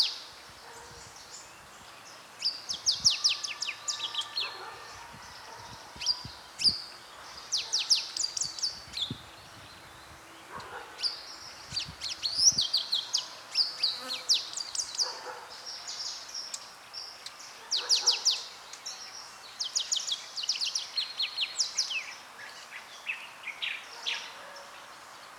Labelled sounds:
African Pied Wagtail (Motacilla aguimp)
- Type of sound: song